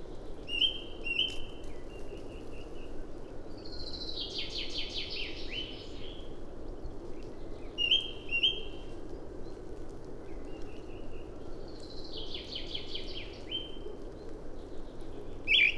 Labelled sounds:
Ring Ouzel (Turdus torquatus)
- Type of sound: song